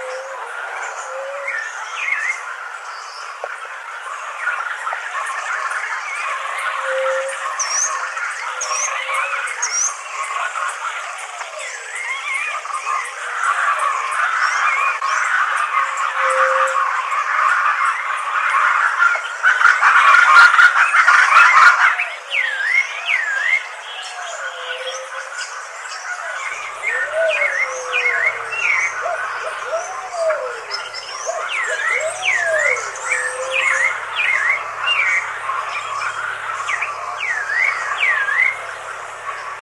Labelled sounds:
Spectacled Thrush (Turdus nudigenis)